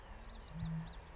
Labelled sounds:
Eurasian Bittern (Botaurus stellaris)
- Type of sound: song
- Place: Gmina Osieczna (near Osieczna), leszczyński, wielkopolskie, Poland
- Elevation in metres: 70
- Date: 2020-03-18 18:00
- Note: Big lake with huge reed beds